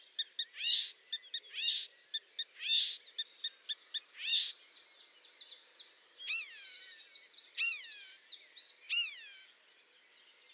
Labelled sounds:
Marsh Warbler (Acrocephalus palustris)
- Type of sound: song
- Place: Gif-sur-Yvette, Essonne, Île-de-France, France
- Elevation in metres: 60
- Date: 2020-05-22 05:30